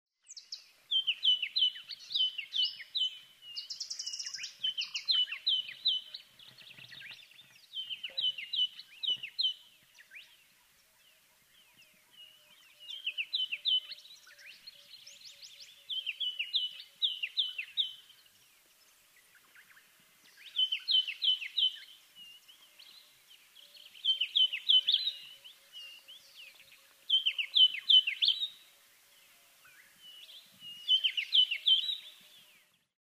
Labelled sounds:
White-browed Scrub Robin (Cercotrichas leucophrys)
- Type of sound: song
- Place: Mkhuze Game Reserve, Kwazulu-Natal, South Africa
- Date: 2014-11-03 10:00